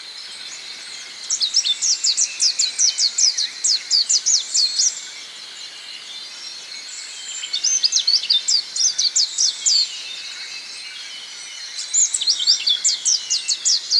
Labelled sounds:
Warbling White-eye (Zosterops japonicus)
- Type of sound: dawn song